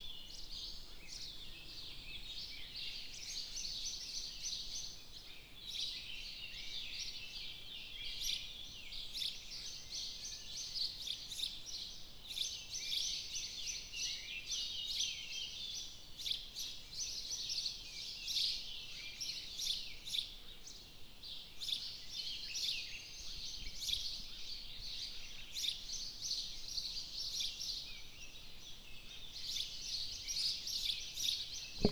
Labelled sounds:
House Sparrow (Passer domesticus)
- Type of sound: song
- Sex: male
- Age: adult
- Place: Mata da Serreta, Angra do Heroísmo, Açores, Portugal
- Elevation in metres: 220
- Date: 2023-06-11 09:14